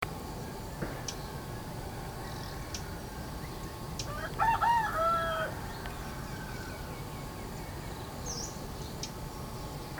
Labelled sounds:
Dusky Warbler (Phylloscopus fuscatus)
- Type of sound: call
- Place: Tatkon, Yamethin, Naypyidaw Union Territory, Myanmar
- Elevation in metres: 440
- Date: 2015-10-29 09:00